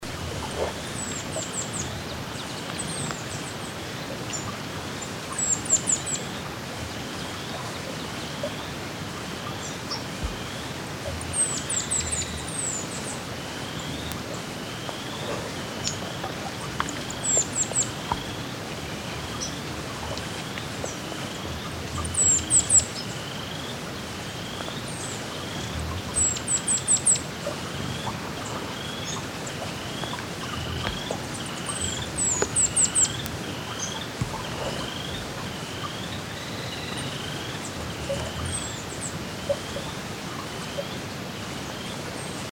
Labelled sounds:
Montane Woodcreeper (Lepidocolaptes lacrymiger)
- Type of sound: call
- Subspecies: aequatorialis
- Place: Carchi: Loma Laurel, Ecuador
- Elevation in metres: 2350
- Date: 1997-08-13 17:20